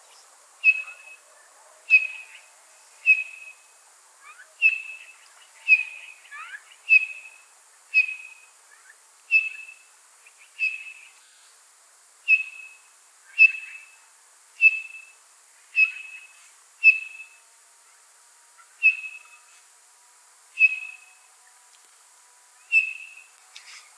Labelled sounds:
Townsend's Solitaire (Myadestes townsendi)
- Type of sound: call
- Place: Bighorn Meaows Golf Course, East Kootenay, British Columbia, Canada
- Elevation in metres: 850
- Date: 2016-02-25 8:00
- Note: Recorded on edge of golf course in patch of mixed evergreen and deciduous trees. The bird was in the upper story or the trees. The recording was filtered and amplified